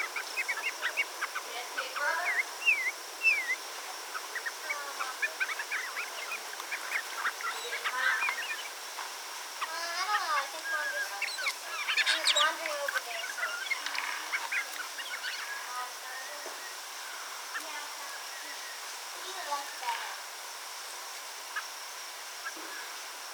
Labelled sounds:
Canada Jay (Perisoreus canadensis)